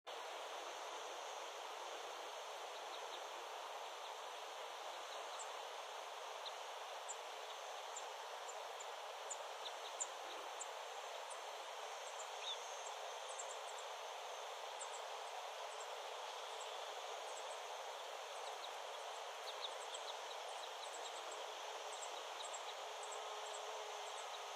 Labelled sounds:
Cirl Bunting (Emberiza cirlus)
- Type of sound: call
- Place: refugio de la serpiente, estepa, Sevilla, Andalucía, Spain
- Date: 2015-07-17